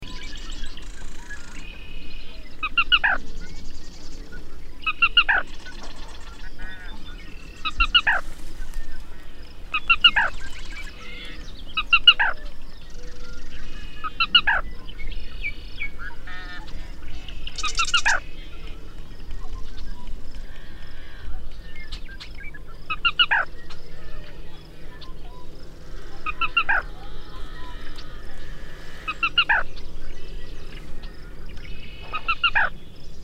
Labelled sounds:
Black Rail (Laterallus jamaicensis)
- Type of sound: song
- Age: adult
- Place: Lower Latham Reservoir, Weld Co., Colorado, United States
- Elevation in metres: 1400
- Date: 2018-06-05 19:15
- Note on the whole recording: Shorter sample of very persistent song bout (about 15 min), very close to edge of the marshland, only 6-7 feet away from closest birders yet still went unseen even in good light until 12 min in or so. Typical ki-ki-ki-chuu song